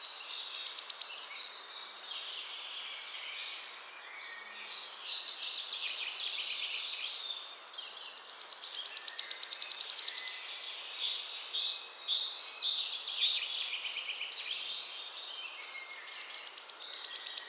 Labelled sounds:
Wood Warbler (Phylloscopus sibilatrix)